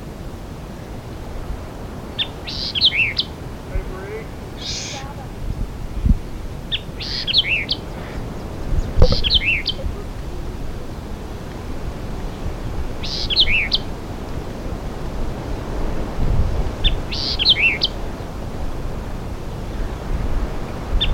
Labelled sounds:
White-eyed Vireo (Vireo griseus)
- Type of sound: song